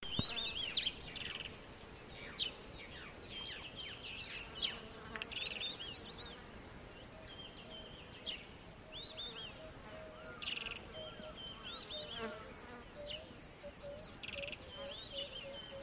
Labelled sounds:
White-faced Whistling Duck (Dendrocygna viduata)
- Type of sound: flight call
- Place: Brindavan River Camp, Zambezi River, Zambia
- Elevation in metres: 360
- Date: 2014-12-29 06:30